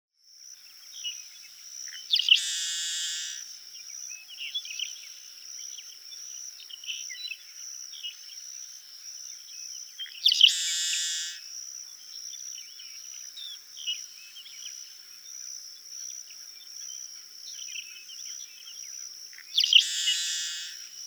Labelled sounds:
Seaside Sparrow (Ammospiza maritima)
- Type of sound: song
- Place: end of Hwy 361, Big Bend area, Dixie County, Florida, United States
- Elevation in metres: 0
- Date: 2012-04-15 07:29
- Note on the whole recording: large coastal marsh